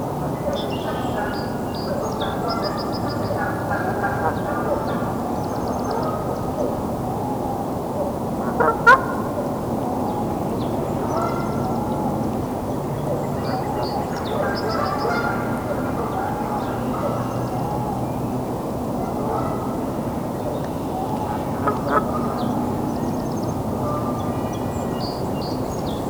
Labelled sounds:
Pied-billed Grebe (Podilymbus podiceps)
- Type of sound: song
- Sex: male
- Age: adult
- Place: Sainte-Dorothée Woods (near Laval), Laval, Québec, Canada
- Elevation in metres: 40
- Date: 2024-04-17 08:00
- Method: in the hand